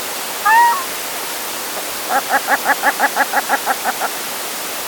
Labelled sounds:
Ruddy Shelduck (Tadorna ferruginea)
- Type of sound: call
- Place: Dawst (or Gal) Nuur, Khalkhgol, Dornod, Mongolia
- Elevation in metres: 600
- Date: 2019-07-18 01:00